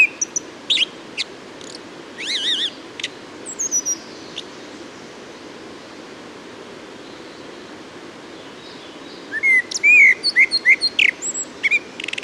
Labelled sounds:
Sichuan Thrush (Zoothera griseiceps)
- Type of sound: song